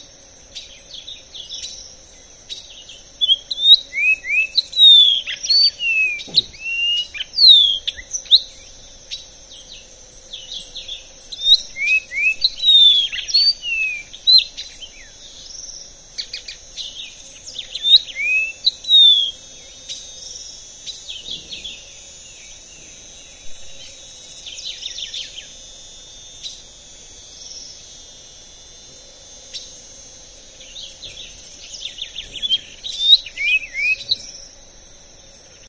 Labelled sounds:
Epaulet Oriole (Icterus cayanensis)
- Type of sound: song